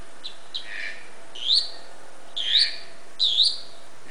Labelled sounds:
Yellow-olive Flatbill (Tolmomyias sulphurescens)
- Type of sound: song
- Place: Sitio Tomio, Salete, Santa Catarina State, Brazil
- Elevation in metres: 460
- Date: 2010-12-18 09:49